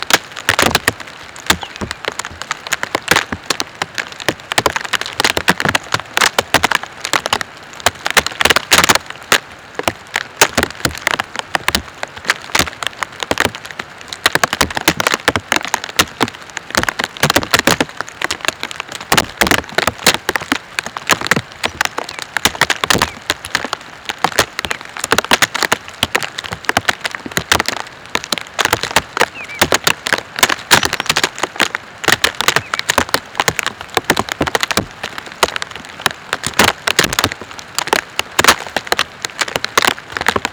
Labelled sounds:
Common Redshank (Tringa totanus)
- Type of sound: nocturnal flight call
- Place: Cost ar Reun, Ouessant, Finistère, Bretagne, France
- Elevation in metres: 20
- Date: 2019-09-22 02:00